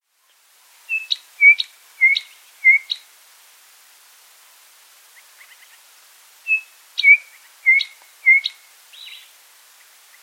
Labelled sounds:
Chinspot Batis (Batis molitor)
- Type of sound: call, song
- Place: Fish River war graves, Bathurst district, Eastern Cape, South Africa
- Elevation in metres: 150
- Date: 2021-05-23 08:30